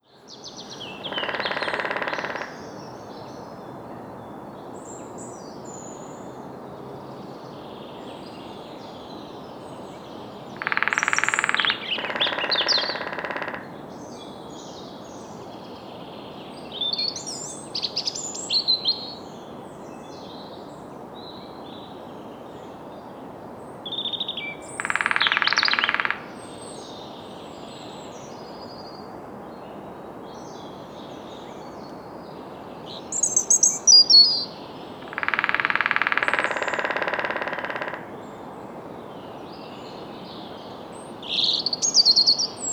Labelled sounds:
Lesser Spotted Woodpecker (Dryobates minor)
- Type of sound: drumming
- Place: Vartiokylänlahti, Helsinki, Uusimaa, Finland
- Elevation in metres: 0
- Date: 2024-04-11 06:40